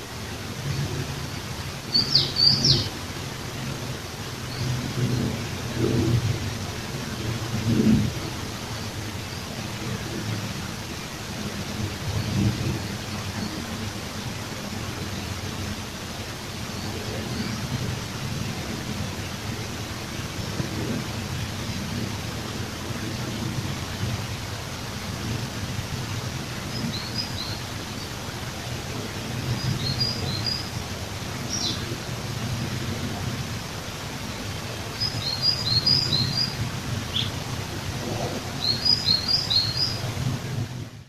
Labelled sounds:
Coal Tit (Periparus ater)
- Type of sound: song